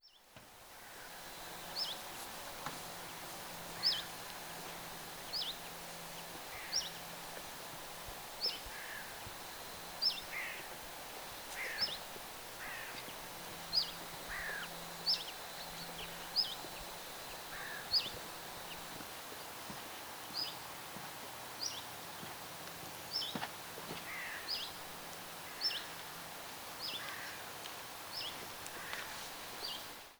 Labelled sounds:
Common Chiffchaff (Phylloscopus collybita)
- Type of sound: call
- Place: Rootsiküla, Kihnu Parish, Pärnu maakond, Estonia
- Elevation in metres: 0
- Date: 2019-10-07 11:00
- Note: So-called "hily" or "hyli" type call